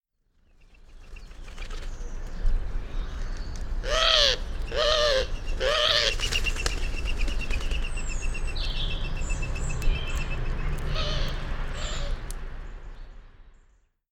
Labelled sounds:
Eurasian Collared Dove (Streptopelia decaocto)
- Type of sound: flight call
- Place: Cobh, Cork, County Cork, Ireland
- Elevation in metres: 0
- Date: 2021-01-23 07:00